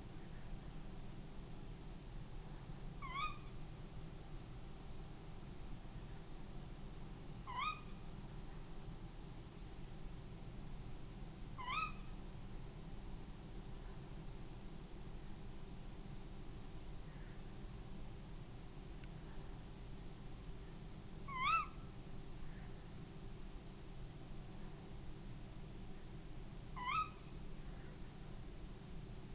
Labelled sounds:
Tawny Owl (Strix aluco)